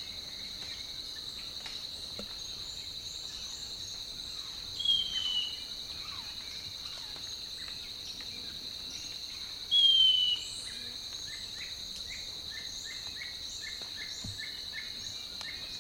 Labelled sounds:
Collared Gnatwren (Microbates collaris)